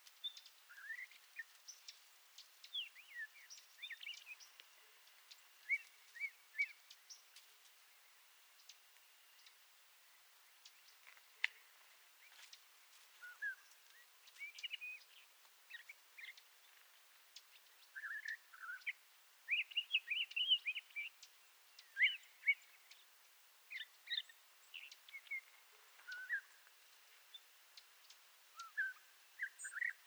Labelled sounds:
Crissal Thrasher (Toxostoma crissale)
- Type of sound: song